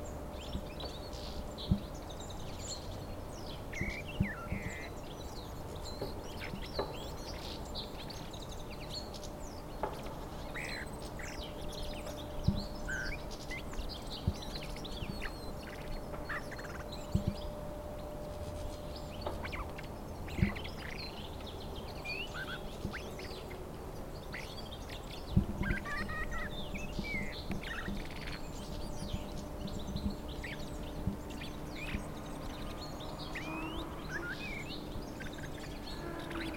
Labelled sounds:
Common Blackbird (Turdus merula)
- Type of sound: song